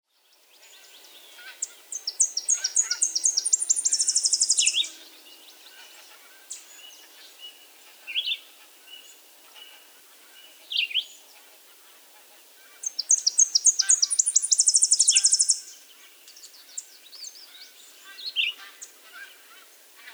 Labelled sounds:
Tennessee Warbler (Leiothlypis peregrina)
- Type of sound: song
- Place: Réserve nationale de faune du cap Tourmente, La Côte-de-Beaupré, Québec, Canada
- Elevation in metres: 0
- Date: 2015-05-17 09:39
- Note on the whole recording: Habitat: shrubland, mature deciduous forest, swamp